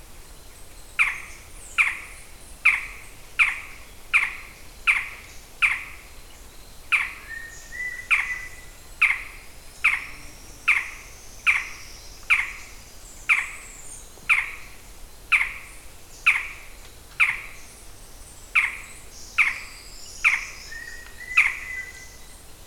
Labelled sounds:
Long-tailed Tapaculo (Scytalopus micropterus)
- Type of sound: song